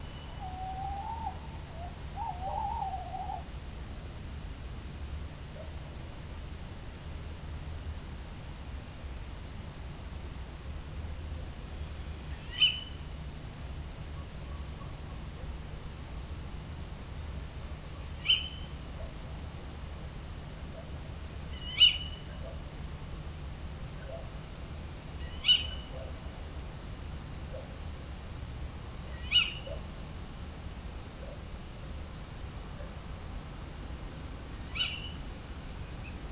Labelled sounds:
Tawny Owl (Strix aluco)
- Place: O Morrazo (near O Pazo), Pontevedra, Galicia, Spain
- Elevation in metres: 20
- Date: 2022-08-24 03:00